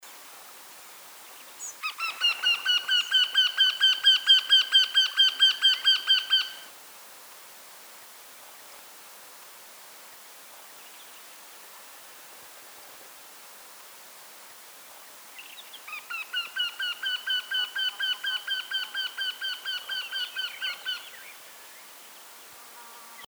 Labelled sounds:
Eurasian Wryneck (Jynx torquilla)
- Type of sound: song
- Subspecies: chinensis
- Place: Baga Bogt, Baruunbayan-Ulaan, Övörkhangai, Mongolia
- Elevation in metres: 2300
- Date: 2019-05-29 08:29